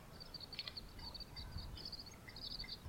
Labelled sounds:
Little Stint (Calidris minuta)
- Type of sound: song
- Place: Lake Nakuru National Park, Kenya
- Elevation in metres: 1800
- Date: 2016-12-25 12:30